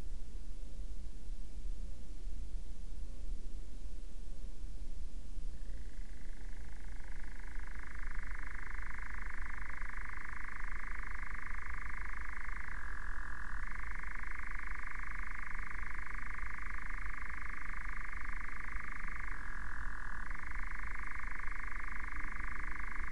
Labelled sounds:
European Nightjar (Caprimulgus europaeus)
- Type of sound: song